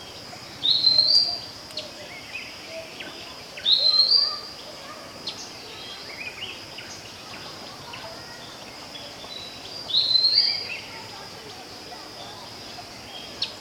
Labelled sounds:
Grey-headed Canary-flycatcher (Culicicapa ceylonensis)
- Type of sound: full song